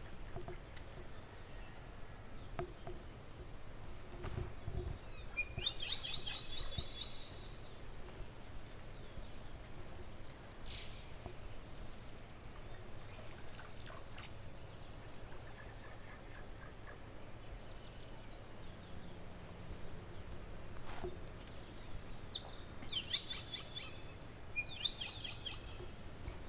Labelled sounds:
Carib Grackle (Quiscalus lugubris)
- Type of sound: song
- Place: San José de La Montaña, San José de La Montaña, Antioquia, Colombia
- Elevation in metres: 2600
- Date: 2016-08-29 06:00
- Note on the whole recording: A flock of approximately 15 individuals in San Jose de la Montaña’s square near the church. Recording distance was 7 meters. I also saw a flock near Santa Rosa de Osos. This species appears to be attitudinally expanding upslope in the central andes as is suggested for recent records on e-bird